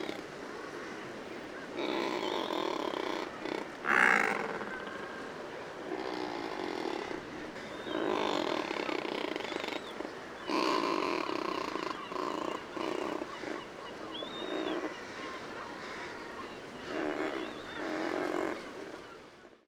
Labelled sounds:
Razorbill (Alca torda)
- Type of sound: call